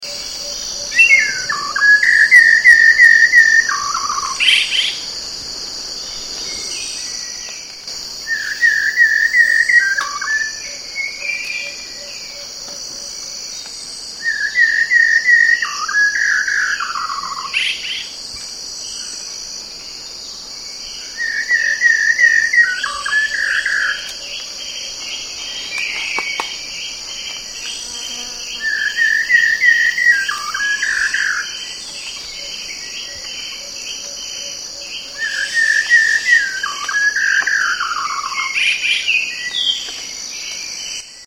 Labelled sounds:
White-browed Shama (Copsychus luzoniensis)
- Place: Hamut Camp #1, Baliuag, Sierra Madre Mountains, Luzon, Philippines
- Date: 2009-05-12 09:00